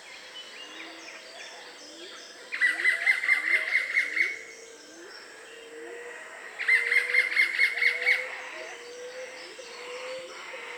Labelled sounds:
Buff-breasted Paradise Kingfisher (Tanysiptera sylvia)
- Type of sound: call